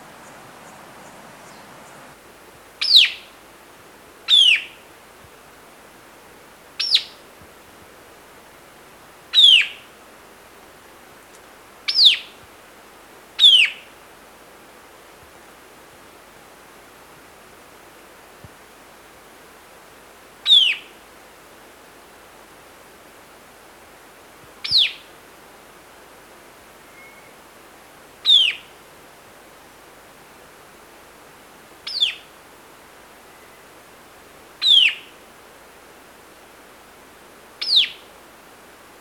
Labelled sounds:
White-capped Tanager (Sericossypha albocristata)
- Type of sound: call